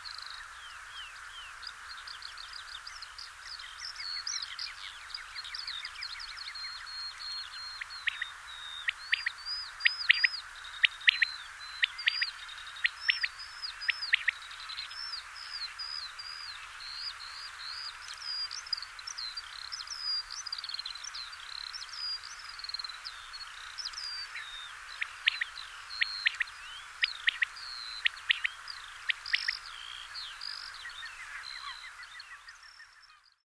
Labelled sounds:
Common Quail (Coturnix coturnix)
- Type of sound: song